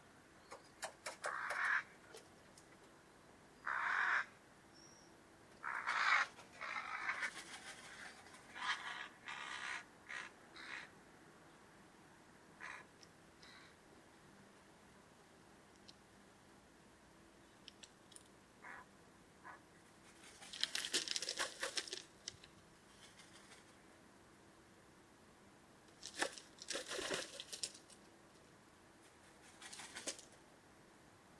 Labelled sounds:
Hooded Crow (Corvus cornix)
- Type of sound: call, subsong
- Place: Berlin-Kreuzberg, Germany
- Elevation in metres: 40
- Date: 2022-07-20 09:16